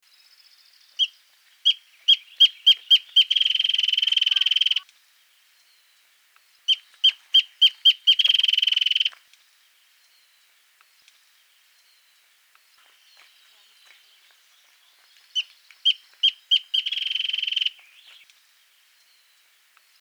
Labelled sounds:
Wrentit (Chamaea fasciata)
- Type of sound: song
- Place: Big Santa Anita Canyon, San Gabriel Mountains, Los Angeles County, California, United States
- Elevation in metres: 600
- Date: 2015-05-22 17:55